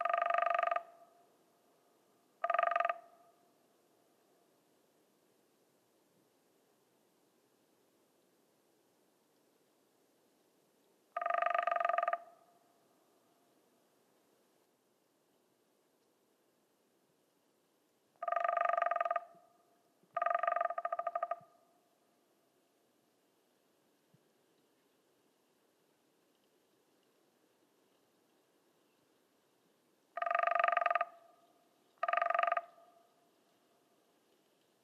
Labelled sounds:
Arizona Woodpecker (Leuconotopicus arizonae)
- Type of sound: drumming